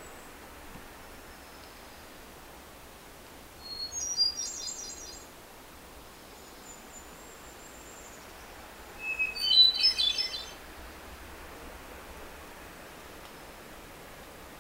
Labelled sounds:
Hermit Thrush (Catharus guttatus)
- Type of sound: song